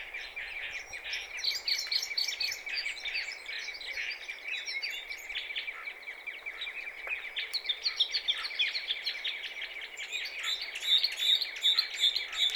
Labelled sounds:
Red Crossbill (Loxia curvirostra)